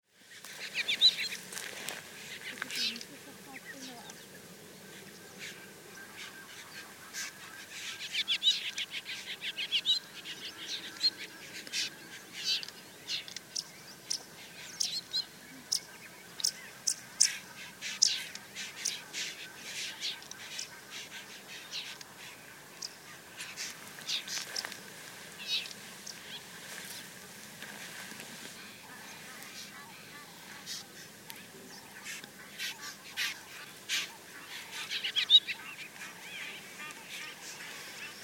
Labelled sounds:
Grey-rumped Swallow (Pseudhirundo griseopyga)
- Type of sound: alarm call, flight call, song
- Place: Mjejane Private Game Reserve, Hectorspruit, Mpumalanga, South Africa
- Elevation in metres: 220
- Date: 2016-06-16 09:00
- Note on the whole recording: A small party (4 birds) fluttering around the entrance to their nest tunnels, on a flat sandy clearing on the edge of riverine woodland. These are sounds in response to me approaching the nesting area